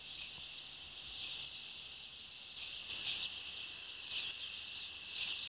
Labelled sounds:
Eurasian Penduline Tit (Remiz pendulinus)
- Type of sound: call
- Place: Padule di Scarlino, Grosseto, Italy
- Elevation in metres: 0
- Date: 2006-06-15 05:00